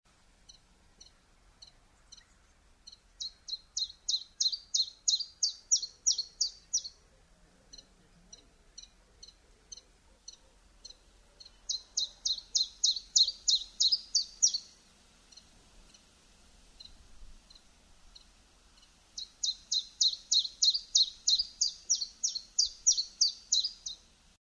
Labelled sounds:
Common Chiffchaff (Phylloscopus collybita)
- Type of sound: song
- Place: Geuldal - Mechelen tot Epen, Netherlands
- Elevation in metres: 50
- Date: 2011-06-11 14:00